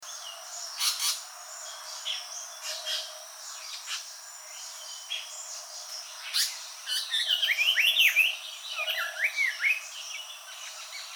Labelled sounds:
Indian Paradise Flycatcher (Terpsiphone paradisi)
- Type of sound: call, song
- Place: Aldona, North Goa, Goa, India
- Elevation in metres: 0
- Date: 2013-11-25 07:46